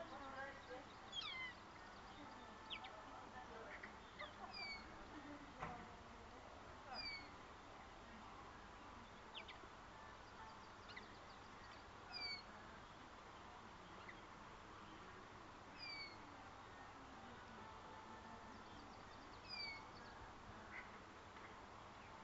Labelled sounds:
Common Linnet (Linaria cannabina)
- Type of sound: call